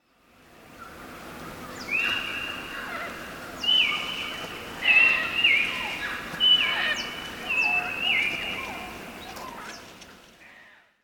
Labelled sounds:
White-lined Honeyeater (Meliphaga albilineata)
- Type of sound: song
- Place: Kakadu National Park (near Kakadu), Northern Territory, Australia
- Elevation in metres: 80
- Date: 2012-10-23 08:00